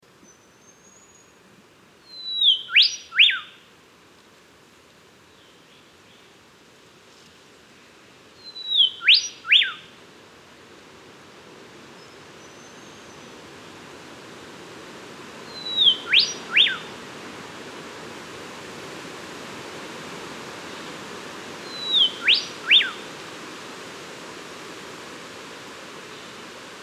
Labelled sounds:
Olive Whistler (Pachycephala olivacea)
- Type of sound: song
- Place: Hastings, Huon Valley Council, Tasmania, Australia
- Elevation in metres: 100
- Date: 2019-10-21 09:00